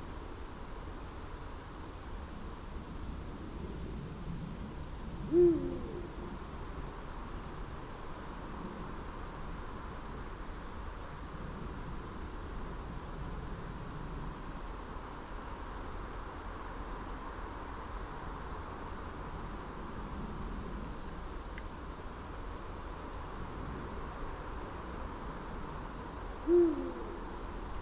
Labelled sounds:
Eurasian Eagle-Owl (Bubo bubo)
- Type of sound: song